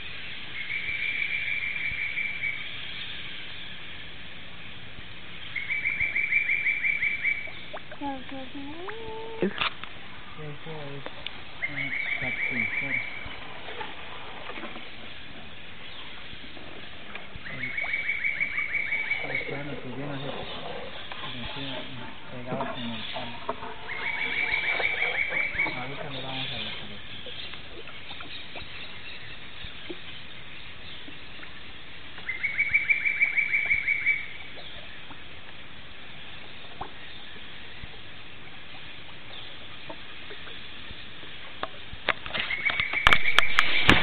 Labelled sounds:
Black-banded Woodcreeper (Dendrocolaptes picumnus)
- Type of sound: song